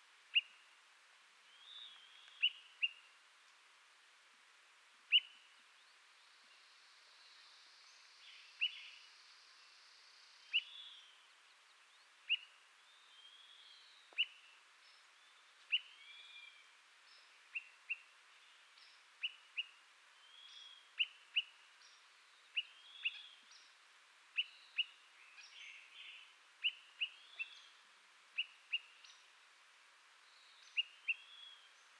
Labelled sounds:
Greater Pewee (Contopus pertinax)